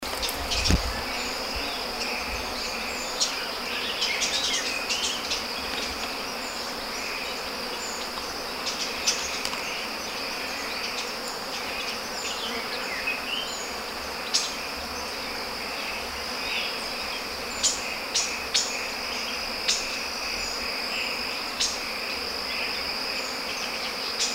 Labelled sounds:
Bannerman's Weaver (Ploceus bannermani)
- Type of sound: call
- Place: Mount Oku, Bamenda Highlands, Cameroon
- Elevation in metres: 2200
- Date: 2012-04-05